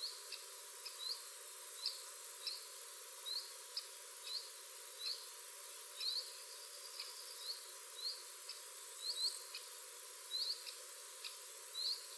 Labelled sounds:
Common Chiffchaff (Phylloscopus collybita)
- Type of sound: call